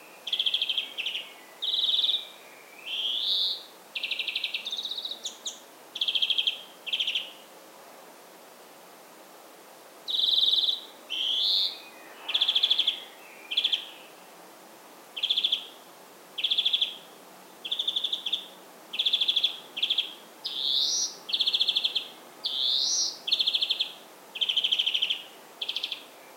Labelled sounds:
European Greenfinch (Chloris chloris)
- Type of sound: song